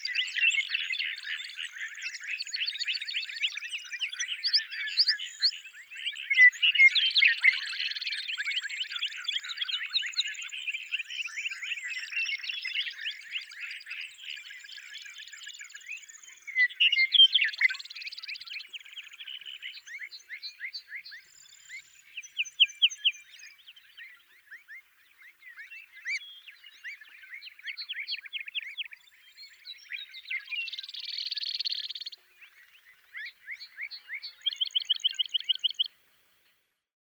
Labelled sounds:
Lark Bunting (Calamospiza melanocorys)